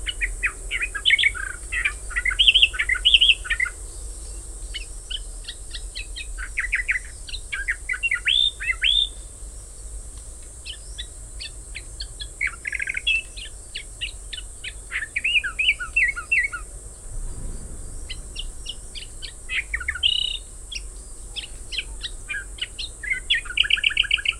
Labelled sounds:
Lesser Swamp Warbler (Acrocephalus gracilirostris)
- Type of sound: song